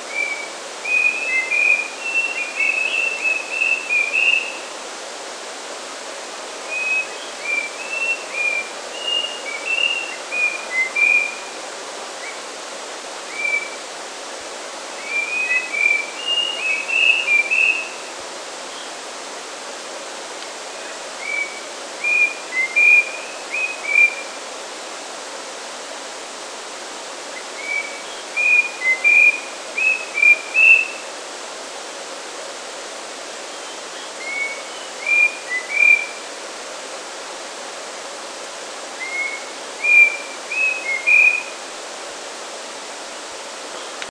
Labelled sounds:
Brush Cuckoo (Cacomantis variolosus)
- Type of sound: song